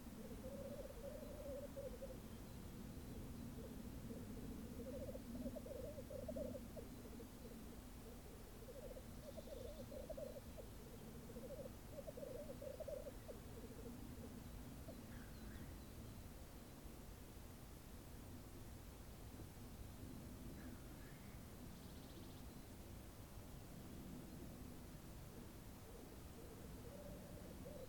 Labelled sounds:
Black Grouse (Lyrurus tetrix)
- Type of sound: song